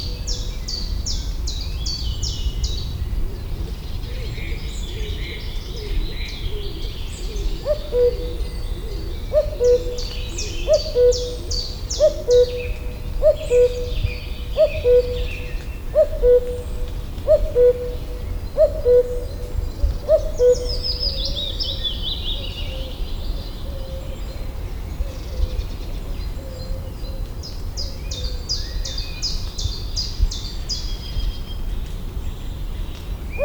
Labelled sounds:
Common Cuckoo (Cuculus canorus)
- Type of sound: song